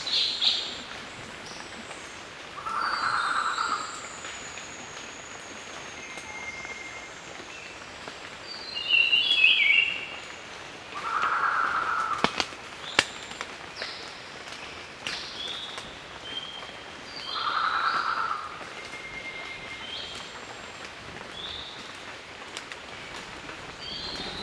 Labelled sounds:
Grey Peacock-Pheasant (Polyplectron bicalcaratum)
- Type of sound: call